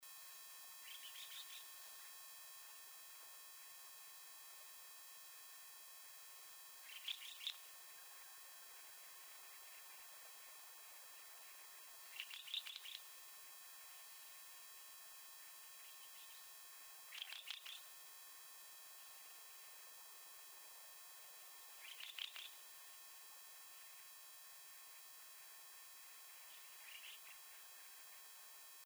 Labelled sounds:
Crested Finchbill (Spizixos canifrons)
- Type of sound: call
- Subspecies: canifrons
- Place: Mount Victoria, Myanmar
- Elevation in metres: 1900
- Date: 2014-12-05 16:51